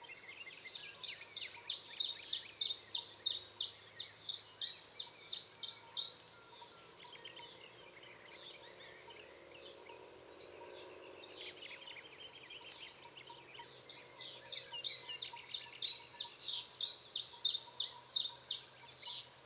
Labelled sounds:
Common Chiffchaff (Phylloscopus collybita)
- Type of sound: song